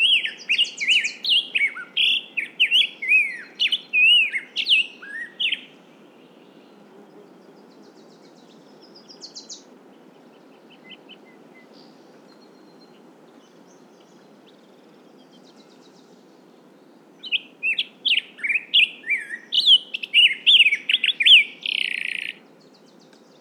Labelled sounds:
Black-headed Grosbeak (Pheucticus melanocephalus)
- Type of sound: song